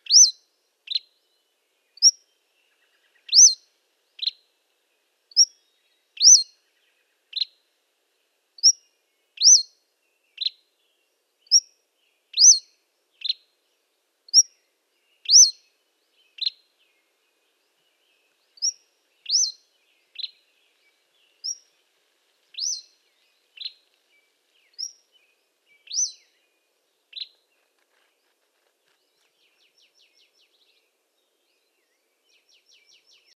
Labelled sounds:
Cordilleran Flycatcher (Empidonax occidentalis)
- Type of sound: dawn song